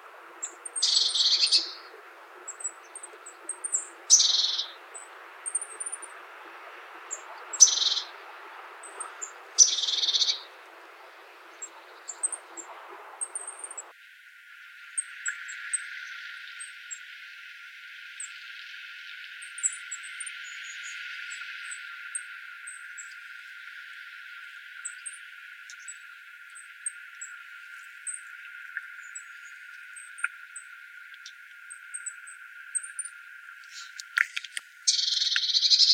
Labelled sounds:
Eurasian Blue Tit (Cyanistes caeruleus)
- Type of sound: alarm call